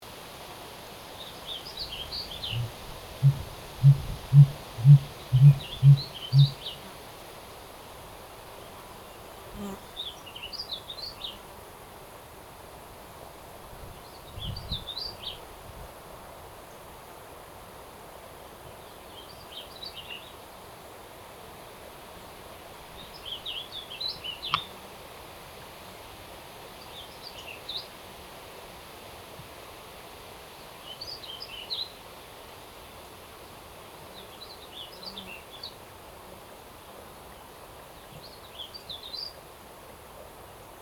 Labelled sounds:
Sooty Grouse (Dendragapus fuliginosus)
- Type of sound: song
- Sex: male
- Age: adult
- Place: Lost Cannon Mountain, Mono County, California, United States
- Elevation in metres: 2900
- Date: 2022-07-02 11:00
- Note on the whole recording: About 10m away up in a conifer amidst aspen forest